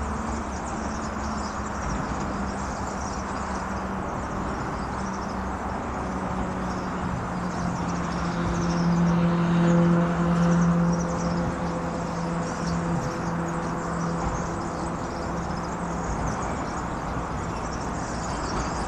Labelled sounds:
European Serin (Serinus serinus)
- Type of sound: song